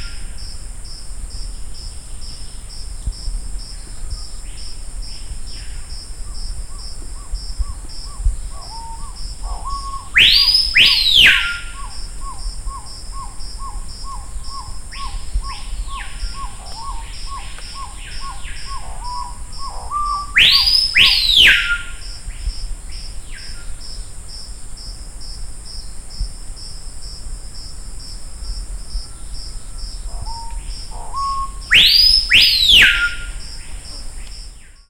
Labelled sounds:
Screaming Piha (Lipaugus vociferans)
- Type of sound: lekking